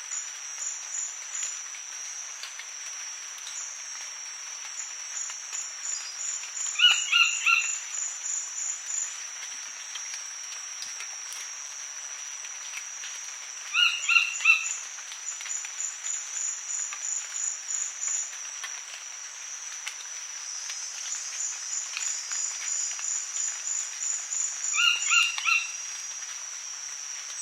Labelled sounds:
Buff-throated Foliage-gleaner (Automolus ochrolaemus)
- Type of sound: song